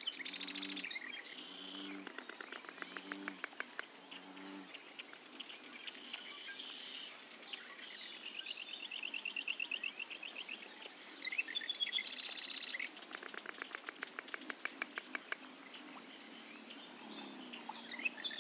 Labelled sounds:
Purple Gallinule (Porphyrio martinica)
- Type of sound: call